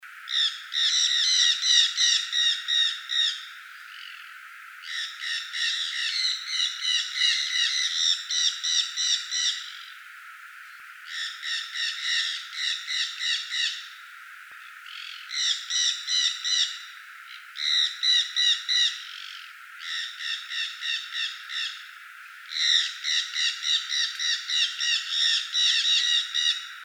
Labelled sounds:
Golden-capped Parakeet (Aratinga auricapillus)
- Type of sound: Chorus
- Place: Pains- Minas Gerais State, Brazil
- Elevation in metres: 800
- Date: 2010-04-23 07:34